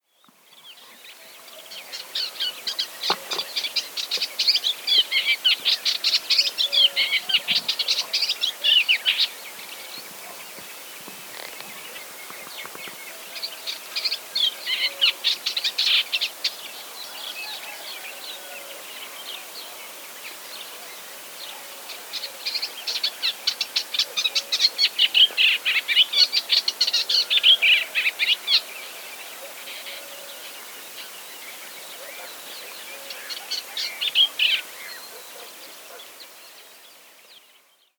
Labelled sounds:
Eastern Olivaceous Warbler (Iduna pallida)
- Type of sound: song
- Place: Loutros, Evros, Greece
- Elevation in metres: 50
- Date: 2017-05-03 07:30